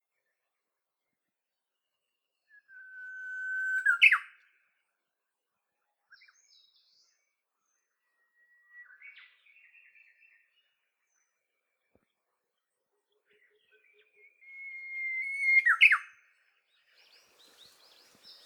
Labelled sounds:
Japanese Bush Warbler (Horornis diphone)
- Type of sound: song
- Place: Erimo-chō, Hokkaidō, Japan
- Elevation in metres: 40
- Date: 2015-07-04 10:00